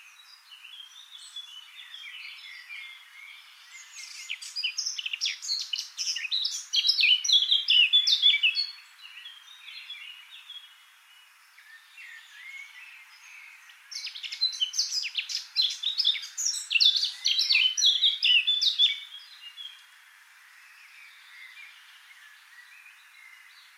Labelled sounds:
Eurasian Blackcap (Sylvia atricapilla)
- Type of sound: song